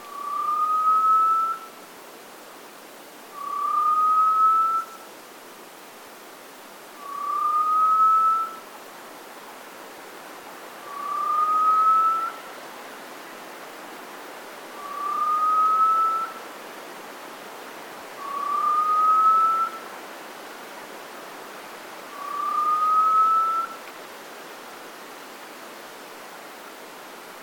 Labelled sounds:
Chestnut-breasted Partridge (Arborophila mandellii)
- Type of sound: song
- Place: Bompu Camp, Eaglenest, Arunachal Pradesh, India
- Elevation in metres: 1900
- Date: 2017-03-04 05:30